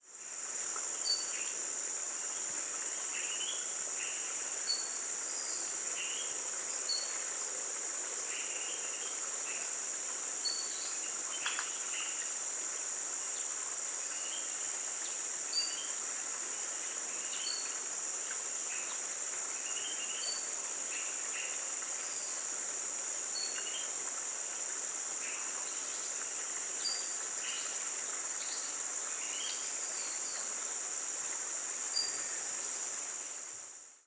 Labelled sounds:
Sakhalin Leaf Warbler (Phylloscopus borealoides)
- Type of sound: call
- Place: Hulu Langat District (near Hulu Langat), Selangor, Malaysia
- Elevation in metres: 380
- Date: 2023-12-28 11:30